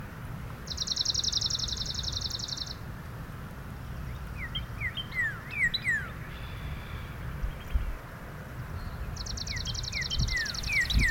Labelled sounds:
Swamp Sparrow (Melospiza georgiana)
- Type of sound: song
- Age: adult
- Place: Walpole (near Norfolk), Norfolk County, Massachusetts, United States
- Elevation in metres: 40
- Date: 2020-04-11 08:30